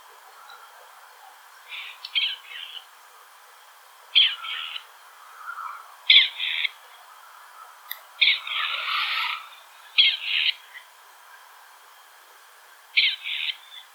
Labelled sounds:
Grey Partridge (Perdix perdix)
- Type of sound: song
- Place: Nyhamnsläge, Höganäs Municipality, Skåne län, Sweden
- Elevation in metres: 10
- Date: 2023-04-21 21:30
- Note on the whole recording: High-pass filter 1000Hz + noise reduction